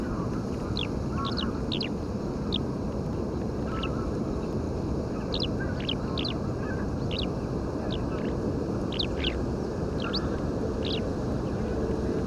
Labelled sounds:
Eurasian Skylark (Alauda arvensis)
- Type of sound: flight call
- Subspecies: arvensis
- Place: Lexmond, Vijfheerenlanden, Utrecht, Netherlands
- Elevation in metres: 0
- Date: 2021-10-29 9:00